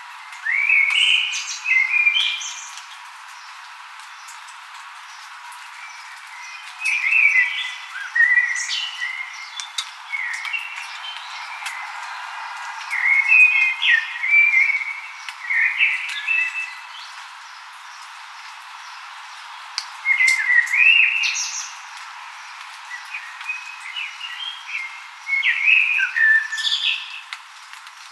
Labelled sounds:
Common Blackbird (Turdus merula)
- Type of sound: song